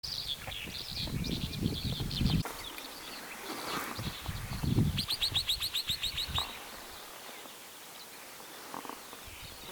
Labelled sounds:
Eastern Rock Nuthatch (Sitta tephronota)
- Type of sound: call
- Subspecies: tephronota
- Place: Zhanakorgan District, Kyzylorda Province, Kazakhstan
- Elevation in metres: 360
- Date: 2014-05-03 07:30